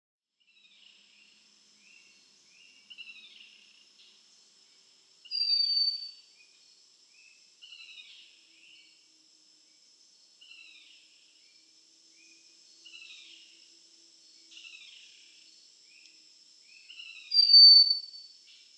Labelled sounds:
Southern Nightingale-Wren (Microcerculus marginatus)
- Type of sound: song
- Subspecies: luscinia
- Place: Ibe Igar trail, Nusagandi, Panama
- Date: 2015-02-22 6:00